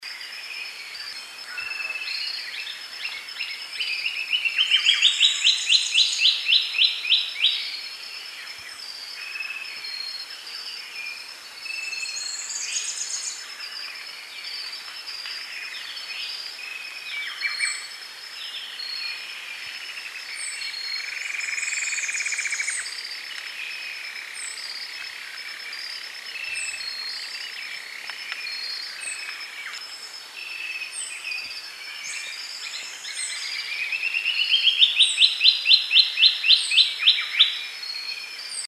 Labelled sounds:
Olivaceous Woodcreeper (Sittasomus griseicapillus)
- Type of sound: song
- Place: Usina Frei Caneca, Jaqueira, Pernambuco, Brazil
- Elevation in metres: 540
- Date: 2003-09-30 5:20
- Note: DCB 456-31